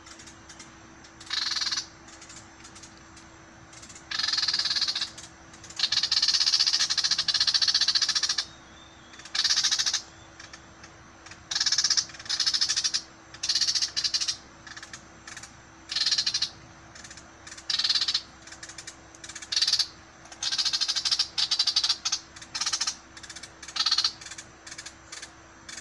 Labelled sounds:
Bay Wren (Cantorchilus nigricapillus)
- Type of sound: call
- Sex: female, male
- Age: adult, juvenile
- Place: El Valle de Antón, Coclé Province, Panama
- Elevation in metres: 600
- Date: 2021-11-21 14:28
- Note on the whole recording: A foraging pair of Bay Wrens churring loudly and a foraging juvenile churring much more quietly. The juvie's bill was a light yellow, whereas the bills of the adults were black. One adult spotted me about 0.5 m away at 0:44 and increased the intensity of his/her churrs, then they all flew away. These are the same birds as in XC688306. A noisy creek and a backhoe were in the background